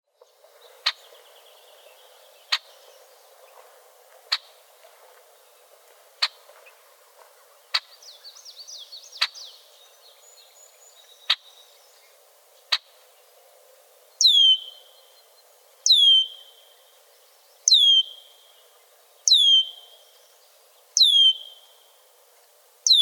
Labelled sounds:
Red-winged Blackbird (Agelaius phoeniceus)
- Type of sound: alarm call, call
- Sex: male
- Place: Abercorn, Brome-Missisquoi, Québec, Canada
- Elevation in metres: 150
- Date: 2014-05-24 08:16
- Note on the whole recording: Habitat: field, mature mixed forest